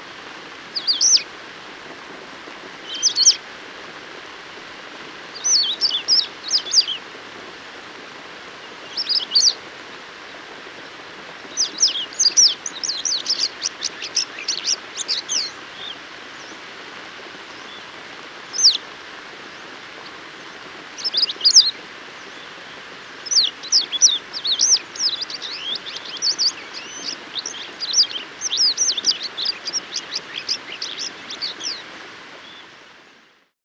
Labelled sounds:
Mekong Wagtail (Motacilla samveasnae)
- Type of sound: song